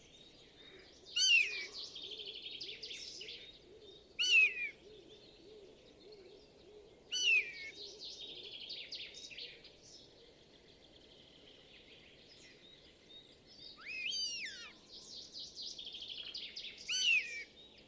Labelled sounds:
Common Starling (Sturnus vulgaris)
- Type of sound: song